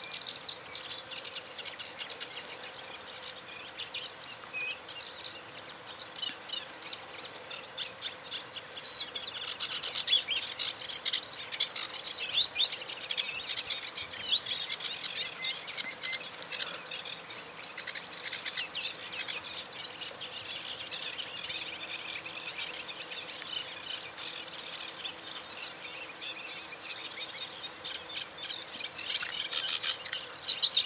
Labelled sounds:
Sedge Warbler (Acrocephalus schoenobaenus)
- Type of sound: song